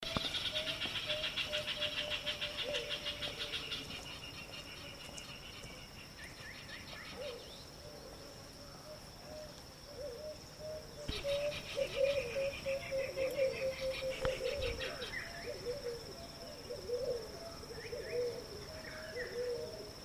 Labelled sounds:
Northern Brownbul (Phyllastrephus strepitans)
- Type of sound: song
- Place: Buffalo Springs and Samburu Reserves, Isiolo, Kenya
- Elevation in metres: 850
- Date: 2015-04-05 08:30